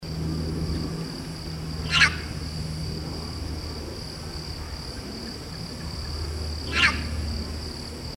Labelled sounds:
Yellow-faced Myna (Mino dumontii)
- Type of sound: call
- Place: 'Bluff Inn Motel', mile 17 from Port Moresby on Sogeri road, Papua New Guinea
- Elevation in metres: 50
- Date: 2006-12-22 18:50
- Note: Dig the spiral sonogram! Ref.: NK (A 593-595)